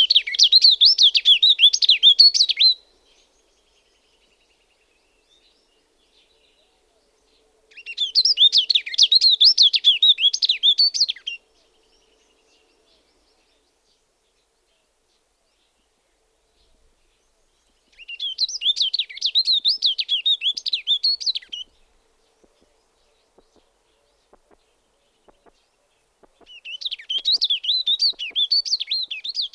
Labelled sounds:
Rufous-vented Grass Babbler (Laticilla burnesii)
- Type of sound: song